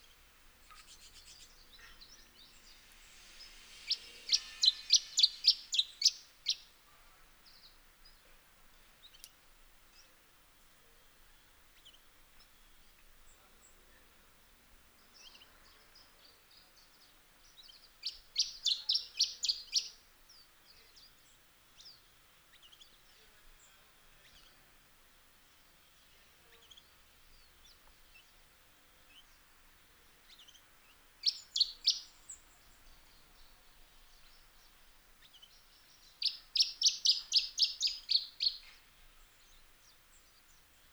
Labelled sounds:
Canary Islands Chiffchaff (Phylloscopus canariensis)
- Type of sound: song